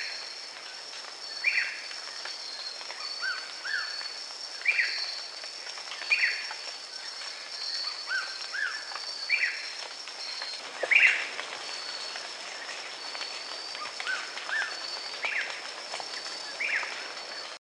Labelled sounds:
Greyish Mourner (Rhytipterna simplex)
- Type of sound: dawn song